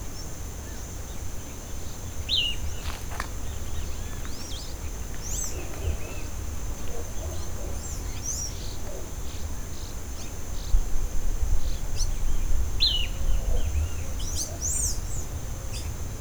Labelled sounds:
Small-billed Elaenia (Elaenia parvirostris)
- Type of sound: call
- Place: Ilha do Pontal, Piratininga, Niterói, Brazil
- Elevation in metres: 0
- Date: 2020-12-05 07:00